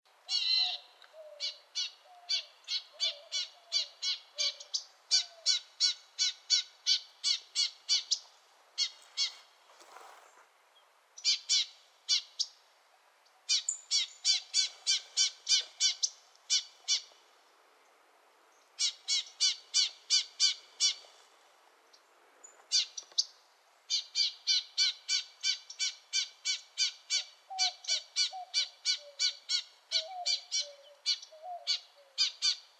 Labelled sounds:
House Wren (Troglodytes aedon)
- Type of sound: alarm call
- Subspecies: parkmanii
- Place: Rio El Aguajo, near San Antonio de la Sierra, Baja Sur, Mexico
- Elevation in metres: 700
- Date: 2019-02-21 08:30
- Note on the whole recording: calls (scold) of wintering bird